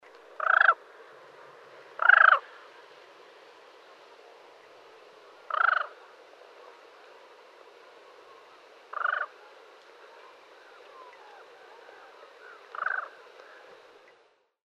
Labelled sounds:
Fan-tailed Raven (Corvus rhipidurus)
- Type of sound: call
- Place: Ankober, Ethiopia
- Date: 2015-12-03 16:00